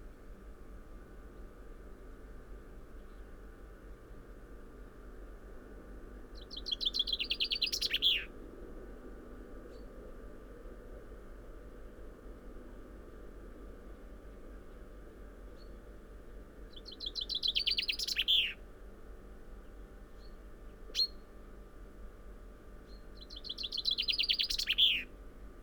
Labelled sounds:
Common Chaffinch (Fringilla coelebs)